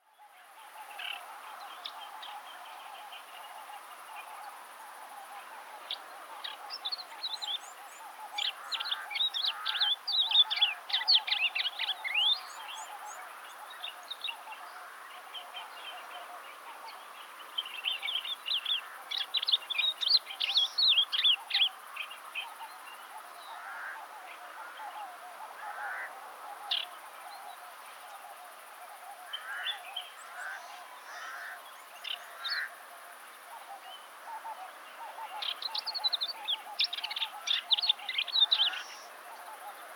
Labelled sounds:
Northern Crombec (Sylvietta brachyura)
- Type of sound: call, song
- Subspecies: brachyura
- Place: Yenne-Tode, Rufisque, Dakar, Senegal
- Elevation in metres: 0
- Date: 2019-12-15 09:00